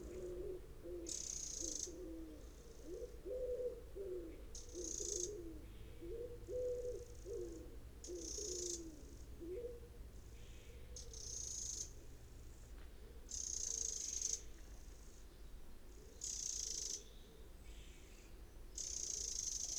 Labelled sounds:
Eurasian Wren (Troglodytes troglodytes)